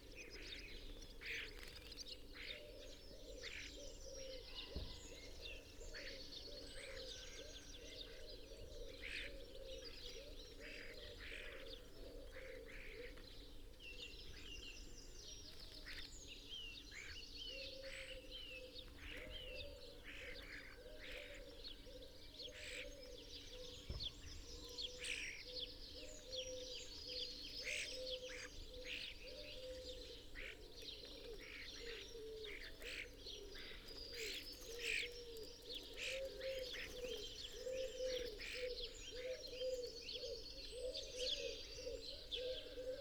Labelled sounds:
Common Starling (Sturnus vulgaris)
- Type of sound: call